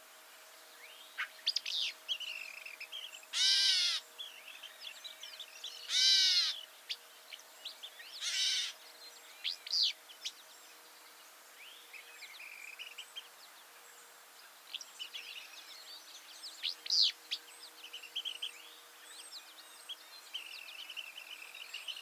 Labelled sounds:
Willow Flycatcher (Empidonax traillii)
- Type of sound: call